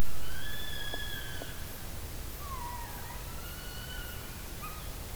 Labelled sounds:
Northern Saw-whet Owl (Aegolius acadicus)
- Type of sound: alarm call
- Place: Angeles Crest Highway, mile 44.4, San Gabriel Mountains, Los Angeles County, CA, United States
- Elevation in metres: 1500
- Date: 2012-11-28 00:19